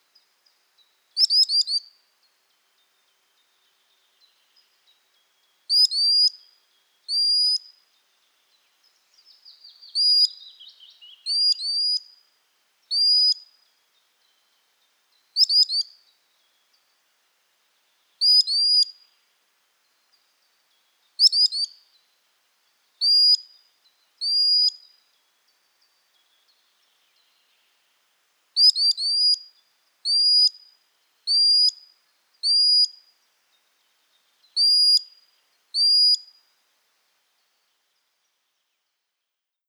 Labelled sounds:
Common Sandpiper (Actitis hypoleucos)